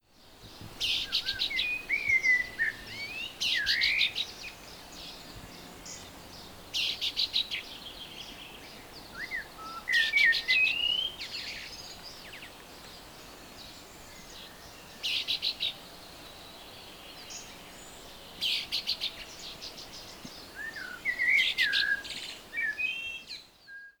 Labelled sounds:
Common Chaffinch (Fringilla coelebs)
- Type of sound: call
- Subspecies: moreletti
- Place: Furnas, São Miguel, Açores, Portugal
- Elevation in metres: 260
- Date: 2015-07-07 10:30